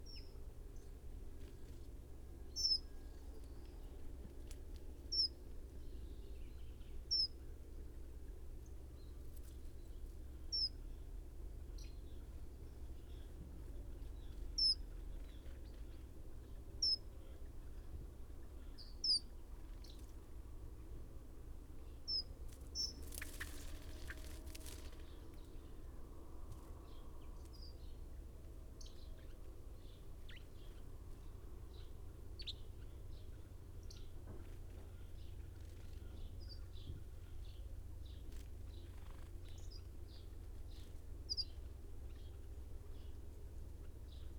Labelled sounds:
Dunnock (Prunella modularis)
- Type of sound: call
- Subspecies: occidentalis
- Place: Ryedale District (near West Lutton), North Yorkshire, England, United Kingdom
- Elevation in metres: 90
- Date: 2019-01-21 08:57
- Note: Dunnock call ... not filtered ... parabolic ... parabolic ... background noise